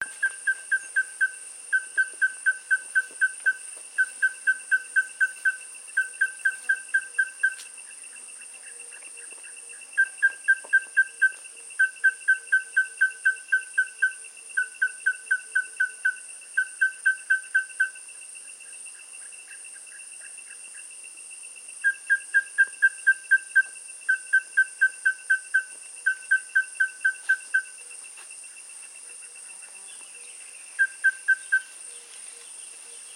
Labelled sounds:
Yellow-throated Tinkerbird (Pogoniulus subsulphureus)
- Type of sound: song
- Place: Abrafo Forest, Ghana
- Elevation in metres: 170
- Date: 2022-12-31 16:00